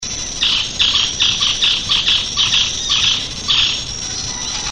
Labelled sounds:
White-bearded Flycatcher (Phelpsia inornata)
- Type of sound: song
- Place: Santa María del Orinoco, Bolívar, Venezuela
- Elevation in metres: 40
- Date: 2017-02-20 06:58